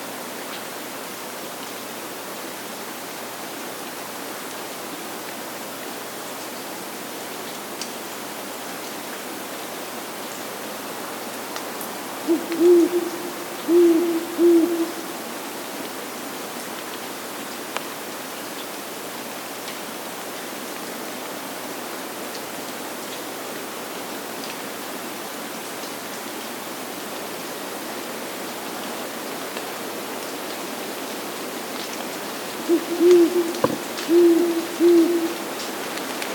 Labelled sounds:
Great Horned Owl (Bubo virginianus)